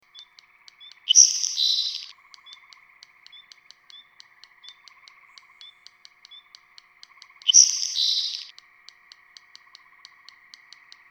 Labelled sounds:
Nelson's Sparrow (Ammospiza nelsoni)
- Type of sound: song
- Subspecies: nelsoni
- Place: McGregor Marsh, Aitkin Co., Minnesota, United States
- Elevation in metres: 380
- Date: 2012-06-03 23:45
- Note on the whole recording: natural vocalization; song from a bird (different individual than in XC110144), in a grassy marsh with shin-deep water. The bird was very approachable while signing, and in this cut is only a few meters away. Bird seen after this recording was made